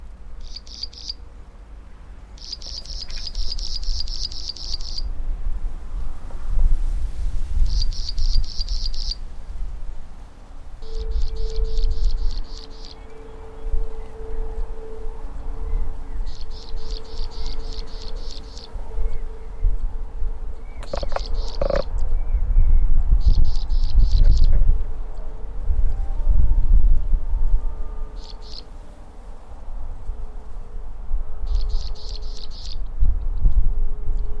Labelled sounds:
Plain Prinia (Prinia inornata)
- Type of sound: song
- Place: ICRISAT, Telangana, India
- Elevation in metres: 550
- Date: 2019-07-16 09:30